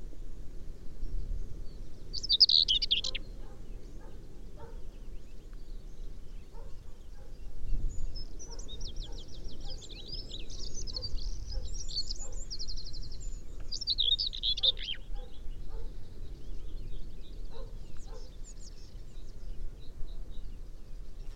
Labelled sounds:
Common Whitethroat (Curruca communis)